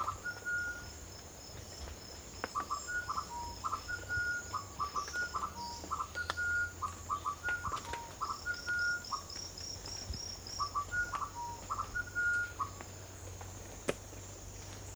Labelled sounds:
Song Wren (Cyphorhinus phaeocephalus)
- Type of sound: song